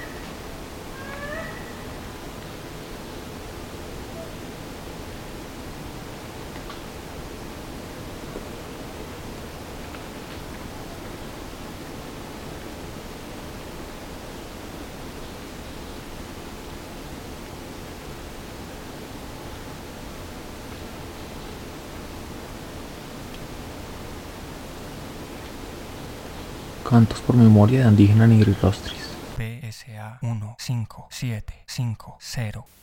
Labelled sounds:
Black-billed Mountain Toucan (Andigena nigrirostris)
- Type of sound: song